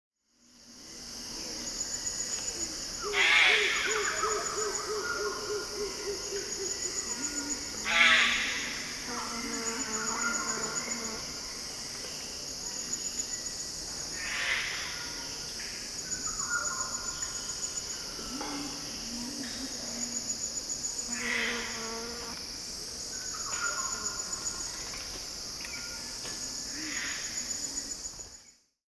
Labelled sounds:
Eclectus Parrot (Eclectus roratus)
- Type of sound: call
- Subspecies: polychloros
- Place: near Marandan Weser, Batanta, Indonesia
- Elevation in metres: 30
- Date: 2019-08-26 08:30